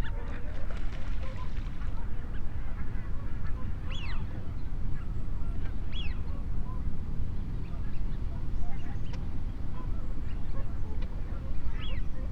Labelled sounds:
Eurasian Wigeon (Mareca penelope)